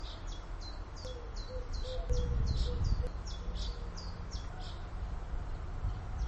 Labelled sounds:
Common Starling (Sturnus vulgaris)
- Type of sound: call
- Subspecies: vulgaris
- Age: adult
- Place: Katowice Voivodeship (near Katowice), Katowice, Śląskie, Poland
- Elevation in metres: 280
- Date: 2021-05-12 13:15